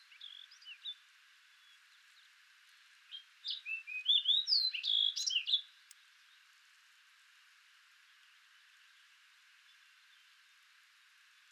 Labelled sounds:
Slate-colored Fox Sparrow (Passerella schistacea)